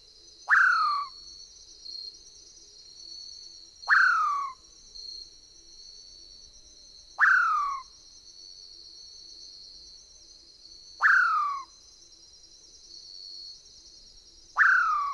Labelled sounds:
Ocellated Poorwill (Nyctiphrynus ocellatus)
- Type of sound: song